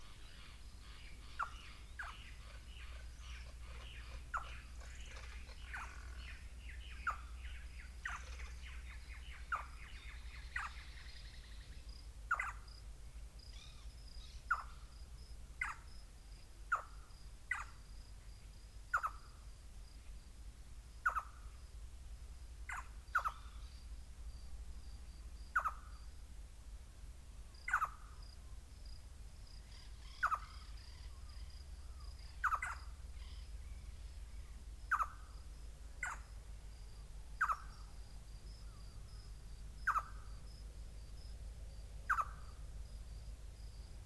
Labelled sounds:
Crested Gallito (Rhinocrypta lanceolata)
- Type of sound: song
- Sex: female, male
- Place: Parque Nacional Teniente Enciso, Boqueron, Paraguay
- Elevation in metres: 255
- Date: 2012-05-31 07:37
- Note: Distance to mic. 7m. Pair 'duetting'